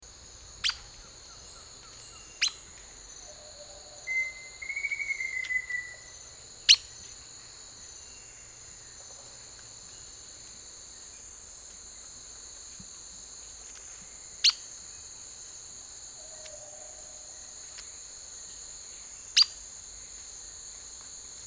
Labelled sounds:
Black-tailed Leaftosser (Sclerurus caudacutus)
- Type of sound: call
- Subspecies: brunneus
- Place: Yasuní Research Station, Parque Nacional Yasuní, Orellana, Ecuador
- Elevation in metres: 250
- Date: 2010-08-22 10:00